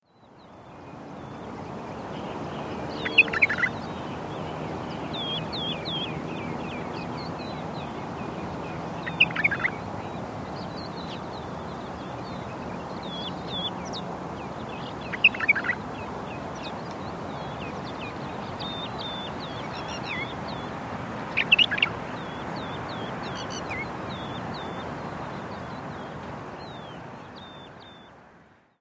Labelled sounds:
White-eared Bulbul (Pycnonotus leucotis)
- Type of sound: song
- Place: Abu Dhabi, Abu Dhabi, United Arab Emirates
- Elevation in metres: 0
- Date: 2018-04-26 07:30